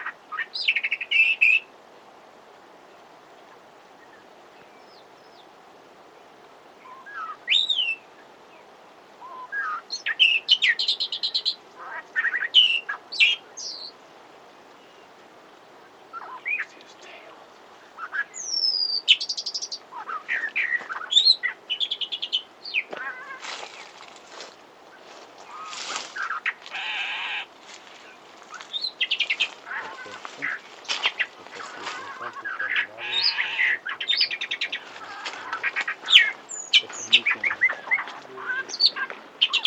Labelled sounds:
Long-tailed Mockingbird (Mimus longicaudatus)
- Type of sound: song